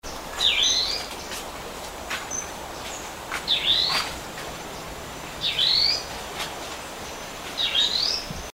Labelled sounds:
Rufous-breasted Wren (Pheugopedius rutilus)
- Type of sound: call
- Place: Carara National Park, Puntarenas Province, Costa Rica
- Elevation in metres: 20
- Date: 2014-01-19 09:30